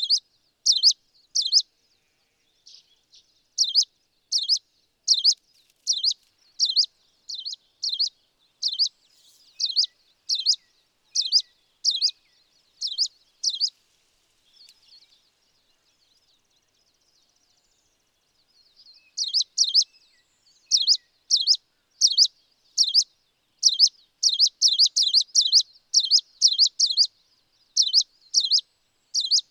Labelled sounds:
Hume's Leaf Warbler (Phylloscopus humei)
- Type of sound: call